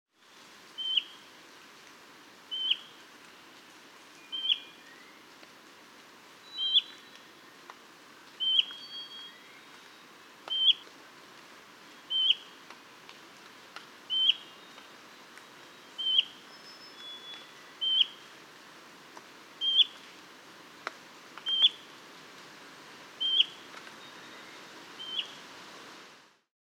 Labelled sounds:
Mistletoe Tyrannulet (Zimmerius parvus)
- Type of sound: call
- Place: Sendero los Quetzales (Cerro Punta side), Panama
- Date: 2015-03-02 5:30